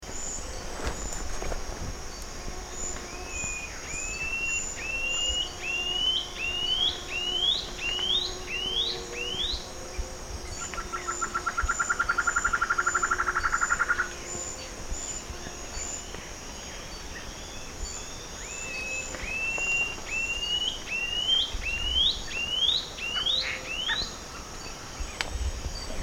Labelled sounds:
Grey Antwren (Myrmotherula menetriesii)
- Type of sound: song
- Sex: male
- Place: Parauapebas, Parauapebas, Pará, Brazil
- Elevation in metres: 170
- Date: 2015-02-09 07:30